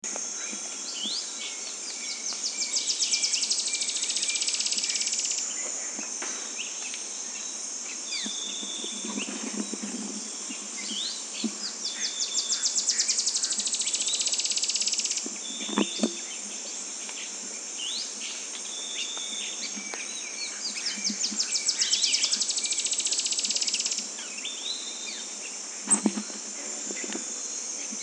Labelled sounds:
Chestnut-shouldered Antwren (Euchrepomis humeralis)
- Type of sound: song
- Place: Machadinho d'Oeste, Rondônia, Brazil
- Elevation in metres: 90
- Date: 2014-02-09 08:00